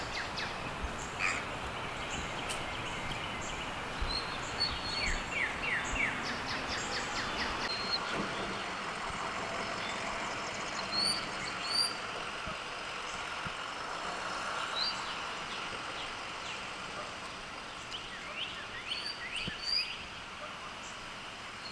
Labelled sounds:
Broad-winged Hawk (Buteo platypterus)
- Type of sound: call